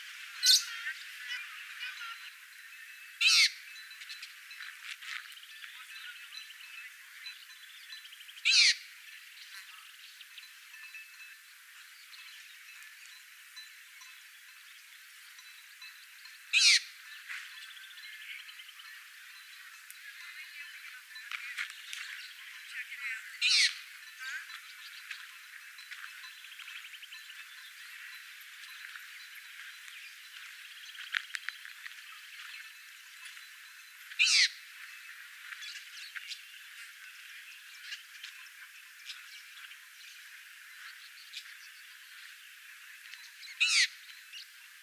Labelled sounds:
Ashy Starling (Lamprotornis unicolor)
- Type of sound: call